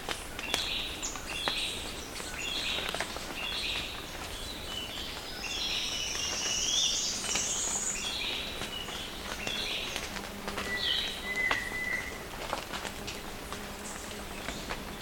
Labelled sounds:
White-bellied Antpitta (Grallaria hypoleuca)